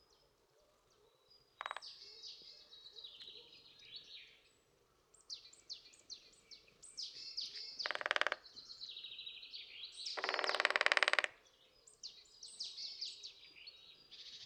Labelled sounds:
Lesser Spotted Woodpecker (Dryobates minor)
- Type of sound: drumming